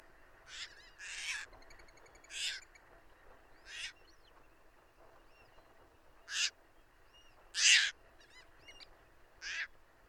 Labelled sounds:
Caspian Tern (Hydroprogne caspia)
- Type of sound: flight call
- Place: Paredones, Ahome, Sinaloa, Mexico
- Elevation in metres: 0
- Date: 2020-06-25 20:30